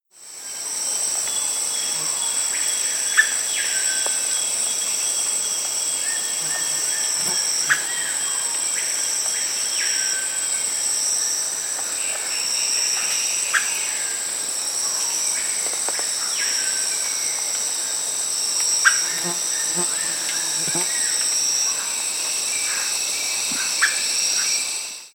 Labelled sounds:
White-necked Thrush (Turdus albicollis)
- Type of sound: call
- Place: Route forestière du placer Tibourou, Roura, French Guiana
- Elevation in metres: 80
- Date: 2020-02-27 15:00